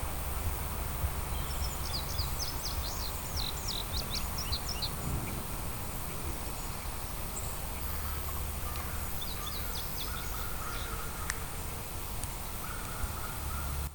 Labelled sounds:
Indigo Bunting (Passerina cyanea)
- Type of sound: song
- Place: Les Laurentides Regional County Municipality (near La Conception), Laurentides, Quebec, Canada
- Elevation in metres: 220
- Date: 2023-07-19 09:30